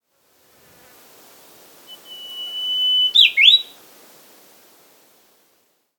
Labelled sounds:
Brown-flanked Bush Warbler (Horornis fortipes)
- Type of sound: song
- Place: 圣堂山风景区(SenTongSan Senic Area), Laibin, Guangxi, China
- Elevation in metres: 1700
- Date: 2022-07-27 13:48
- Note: Zoom F1 +sgh6 recorded. one group of loud and bright note from the bird